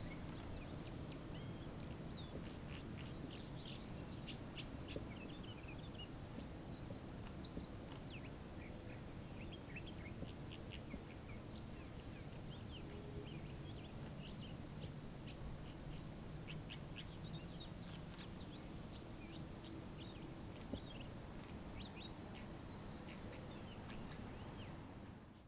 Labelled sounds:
Hooded Wheatear (Oenanthe monacha)
- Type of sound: song